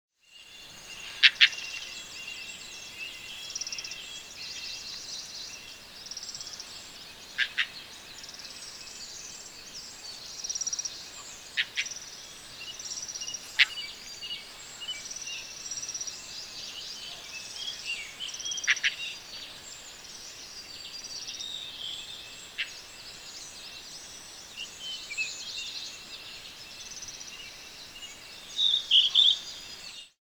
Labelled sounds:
Himalayan Bluetail (Tarsiger rufilatus)
- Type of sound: call
- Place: Lokat Bangus (Little Bangus Valley), Jammu and Kashmir, India
- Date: 2019-06-29 6:31